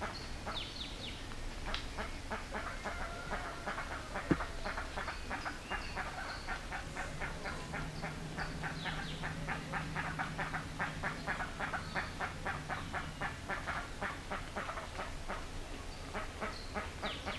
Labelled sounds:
Andean Guan (Penelope montagnii)
- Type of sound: call